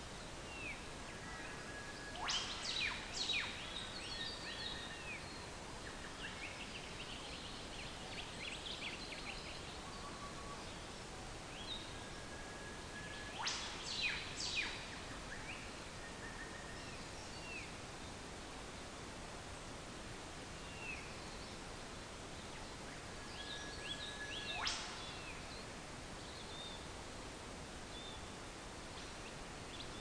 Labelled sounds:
Crested Shriketit (Falcunculus frontatus)
- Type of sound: call
- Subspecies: frontatus
- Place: Gympie National Park, Queensland, Australia
- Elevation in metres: 190
- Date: 2015-09-22 05:47